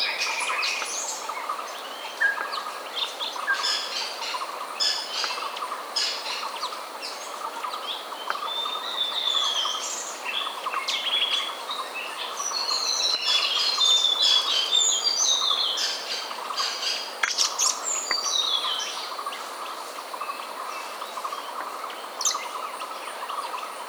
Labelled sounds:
Hainan Blue Flycatcher (Cyornis hainanus)
- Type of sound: song